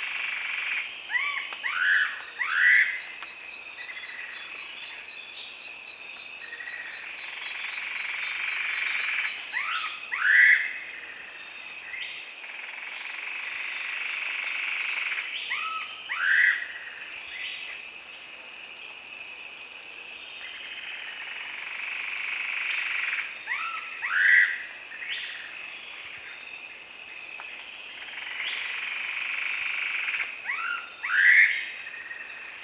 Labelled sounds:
Cryptic Treehunter (Cichlocolaptes mazarbarnetti)
- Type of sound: dawn song